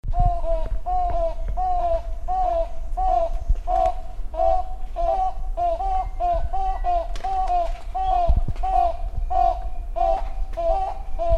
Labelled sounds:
Toucan Barbet (Semnornis ramphastinus)
- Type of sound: song
- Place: Mindo, Pichincha, Ecuador
- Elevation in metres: 1500
- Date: 2006-04-11 8:00